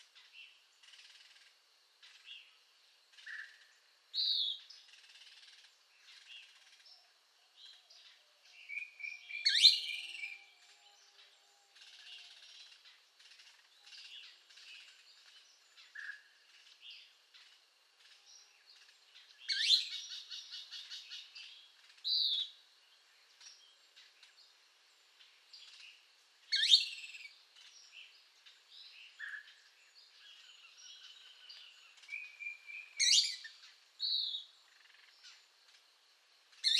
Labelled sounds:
Thick-billed Kingbird (Tyrannus crassirostris)
- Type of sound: call